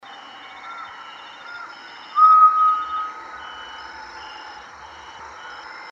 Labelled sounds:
Grey Tinamou (Tinamus tao)
- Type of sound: song
- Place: Parque Estadual Chandless, Santa Rosa do Purus, Acre, Brazil
- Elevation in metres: 260
- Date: 2008-08-03 6:23
- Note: DCB 622-3Ac